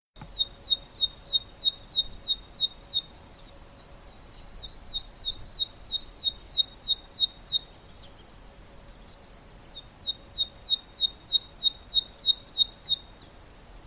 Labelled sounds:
Neddicky (Cisticola fulvicapilla)
- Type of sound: song
- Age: adult
- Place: Inxuba Yethemba Local Municipality (near Mount Zebra National Park), Stormberg District, Eastern Cape, South Africa
- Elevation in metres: 1200
- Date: 2021-01-30 09:00
- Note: Bird seen calling the bicycle pump call from the top of a tree on a calm day in mid summer